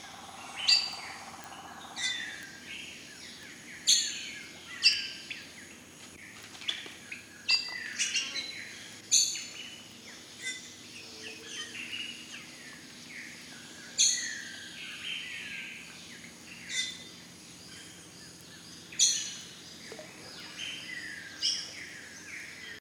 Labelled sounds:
Blue-grey Saltator (Saltator coerulescens)
- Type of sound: call
- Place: Ilha Marchantaria, south of Manaus, Brazil
- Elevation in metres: 10
- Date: 2001-07-08 08:25
- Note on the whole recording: Downstream end of island - flooded cecropias